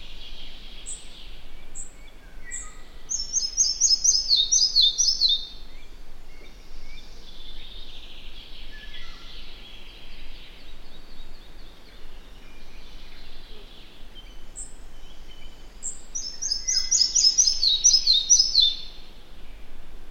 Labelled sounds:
Red-breasted Flycatcher (Ficedula parva)
- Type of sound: song